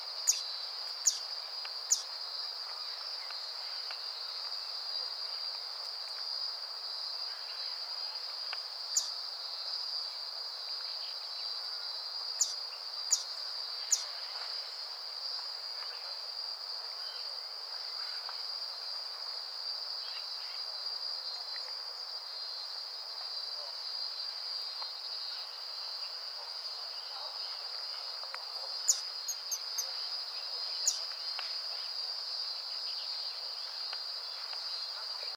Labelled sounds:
White-bellied Hummingbird (Elliotomyia chionogaster)
- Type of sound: song